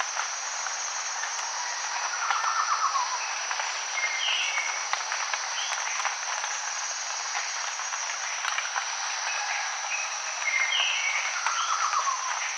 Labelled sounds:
Philippine Trogon (Harpactes ardens)
- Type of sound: song